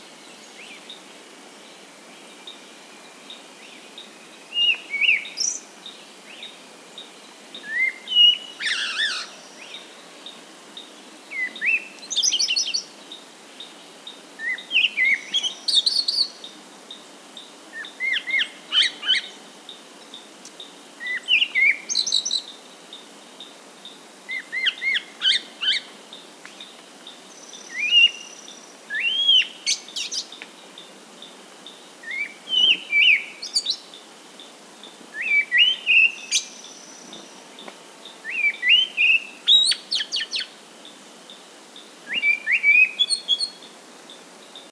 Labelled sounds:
Great Thrush (Turdus fuscater)
- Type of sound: song